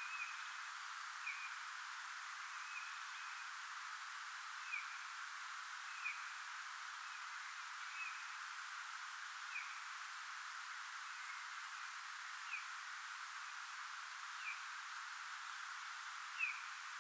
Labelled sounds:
Eurasian Bullfinch (Pyrrhula pyrrhula)